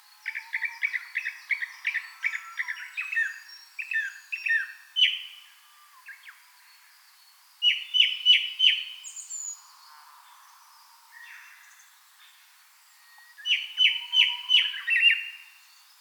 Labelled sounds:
Japanese Thrush (Turdus cardis)
- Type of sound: call, song
- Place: Hamanaka, Akkeshi-gun, Hokkaido, Japan
- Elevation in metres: 10
- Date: 2019-05-23 07:03